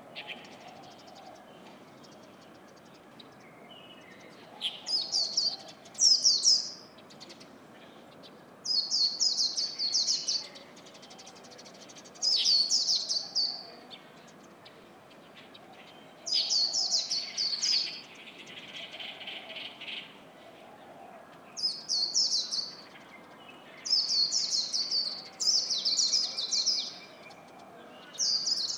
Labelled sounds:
Swinhoe's White-eye (Zosterops simplex)
- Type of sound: song